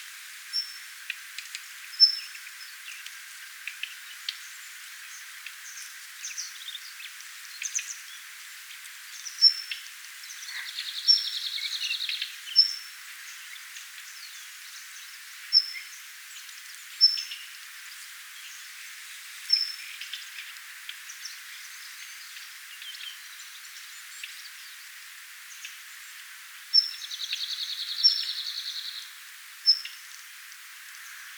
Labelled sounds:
Daurian Redstart (Phoenicurus auroreus)
- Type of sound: call
- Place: Rechka Mishiha village at Baikal Ringing Station, Tankhoy, Irkutsk, Russian Federation
- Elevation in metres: 461
- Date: 2018-05-27 14:36